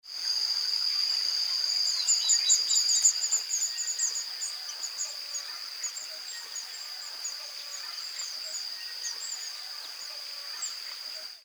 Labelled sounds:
Black-crowned Waxbill (Estrilda nonnula)
- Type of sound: flight call
- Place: Sempaya, Semuliki National Park, Bundibugyo, Western Region, Uganda
- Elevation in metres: 700
- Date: 2015-03-09 07:32
- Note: Small flock flying away. Habitat: field, secondary evergreen forest